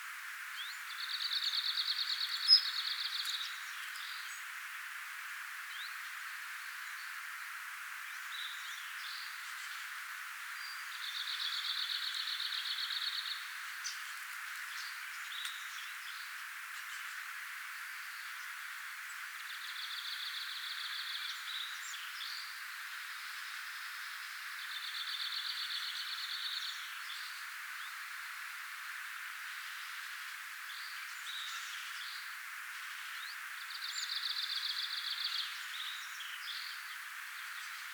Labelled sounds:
Arctic Warbler (Phylloscopus borealis)
- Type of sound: song
- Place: Rechka Mishiha village at Baikal Ringing Station, Tankhoy, Irkutsk, Russian Federation
- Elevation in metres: 461
- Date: 2018-05-26 05:56